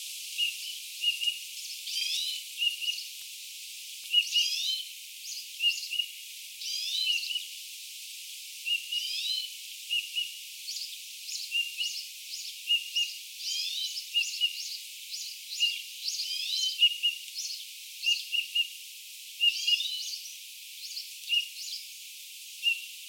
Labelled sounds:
Eurasian Bullfinch (Pyrrhula pyrrhula)
- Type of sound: call
- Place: A Coruña (near Oleiros), A Coruña, Galicia, Spain
- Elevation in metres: 30
- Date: 2015-07-02 08:00